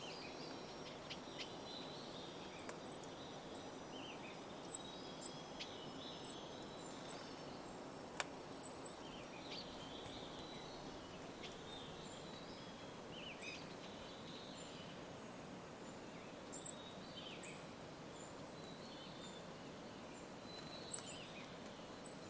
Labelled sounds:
Ferruginous Flycatcher (Muscicapa ferruginea)
- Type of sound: call
- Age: adult, juvenile
- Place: Taiwan, Chiayi County, Taiwan Province
- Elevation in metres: 2900
- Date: 2011-05-19 10:46